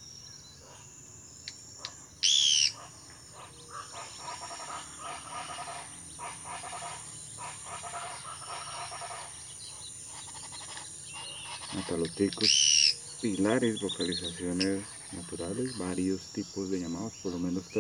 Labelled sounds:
Pale-eyed Pygmy Tyrant (Atalotriccus pilaris)
- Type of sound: song